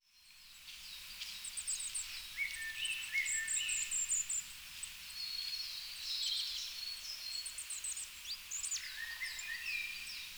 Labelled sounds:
Goldcrest (Regulus regulus)
- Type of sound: call
- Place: Northaw, Herts, United Kingdom
- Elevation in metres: 120
- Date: 2024-03-16 09:16